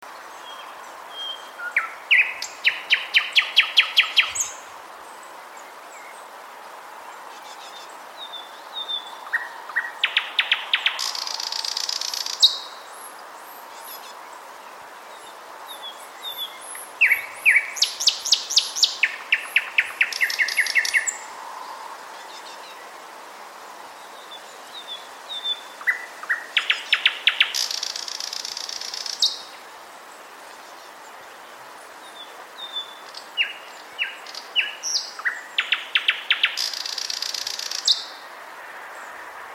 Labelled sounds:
Thrush Nightingale (Luscinia luscinia)
- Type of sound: song
- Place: Jerikonmäki, Kirkkonummi, Uusimaa, Finland
- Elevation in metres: 20
- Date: 2015-05-23 05:30